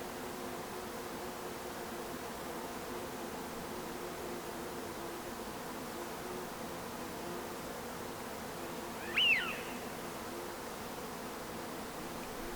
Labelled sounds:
Eurasian Wigeon (Mareca penelope)
- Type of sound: song